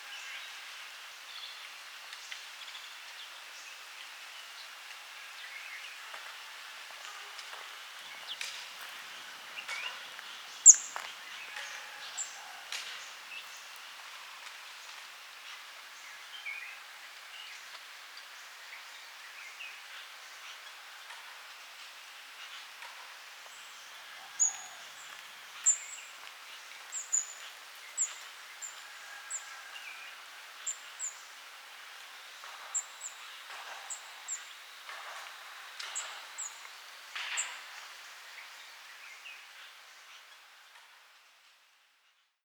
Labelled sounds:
Scarlet-backed Flowerpecker (Dicaeum cruentatum)